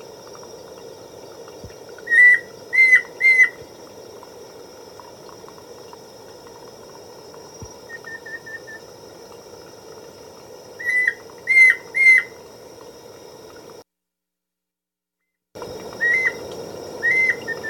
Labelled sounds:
White-bellied Antpitta (Grallaria hypoleuca)